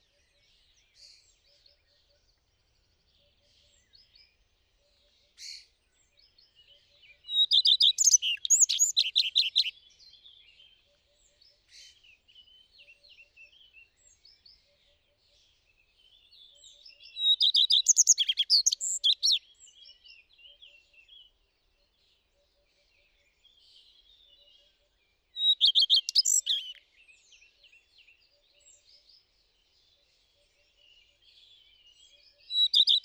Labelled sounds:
Common Redstart (Phoenicurus phoenicurus)
- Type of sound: song